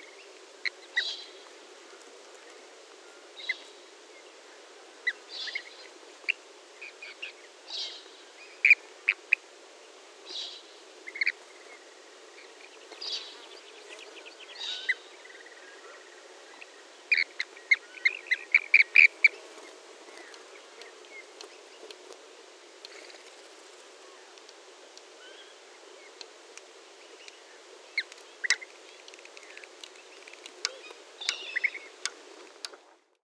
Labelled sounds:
Rainbow Bee-eater (Merops ornatus)
- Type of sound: call
- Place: Paroo Darling National Park, New South Wales, Australia
- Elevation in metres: 120
- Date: 2021-10-02 08:00